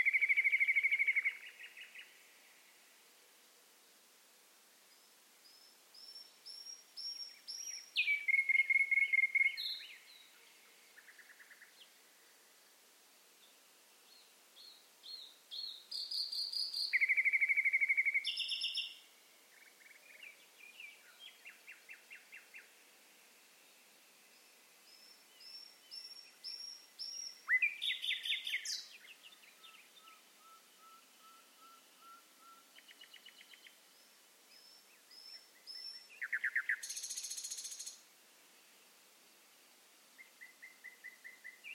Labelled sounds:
Common Nightingale (Luscinia megarhynchos)
- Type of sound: song